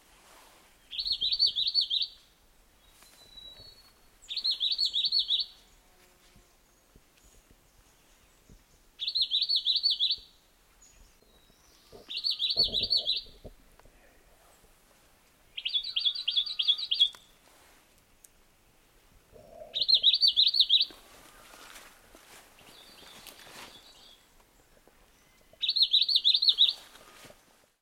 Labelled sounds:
Rufous-throated Wren-Babbler (Spelaeornis caudatus)
- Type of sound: song
- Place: Above Bompu Camp Eagles Nest, India
- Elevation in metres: 2200
- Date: 2015-04-02 09:00
- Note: Singing from bushes right by trail